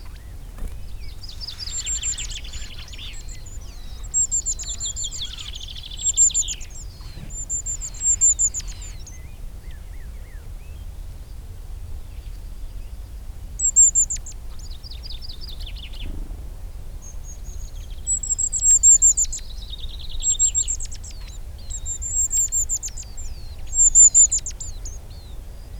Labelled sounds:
Long-tailed Tit (Aegithalos caudatus)